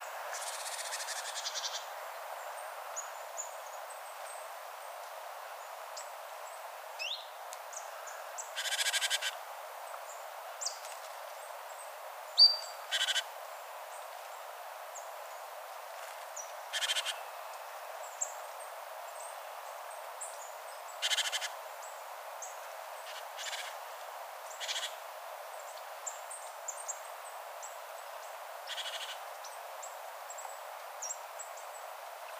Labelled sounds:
Great Tit (Parus major)
- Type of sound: alarm call
- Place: Augsburg, Siebentischwald, east of past Behringer Hof, Germany
- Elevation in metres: 500
- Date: 2014-08-02 09:00